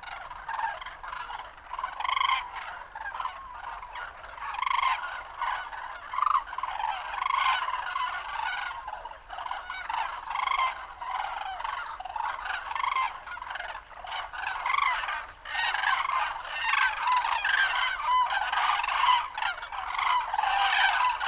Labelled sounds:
Common Crane (Grus grus)
- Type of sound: call